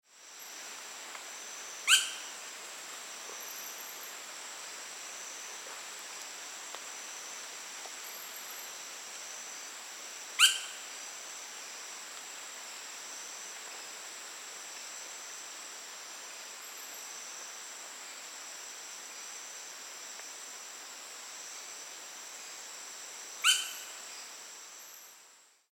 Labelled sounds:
Guianan Red Cotinga (Phoenicircus carnifex)
- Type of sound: call
- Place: Mana, piste ONF Dardanelles, French Guiana
- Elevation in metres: 35